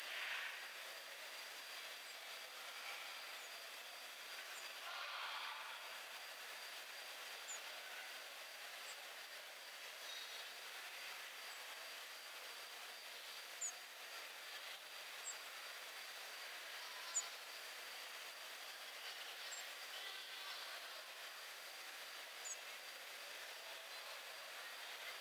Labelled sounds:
European Robin (Erithacus rubecula)
- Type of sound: nocturnal flight call
- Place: Plaça Vila VNG - Catalunya, Spain
- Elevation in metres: 20
- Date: 2022-10-15 00:10